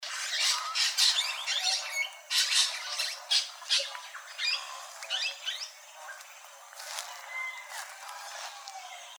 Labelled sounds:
Orange-cheeked Parrot (Pyrilia barrabandi)
- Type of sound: call, subsong
- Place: Huitora, Colombia
- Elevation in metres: 170
- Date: 2020-11-17 08:30
- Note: parvada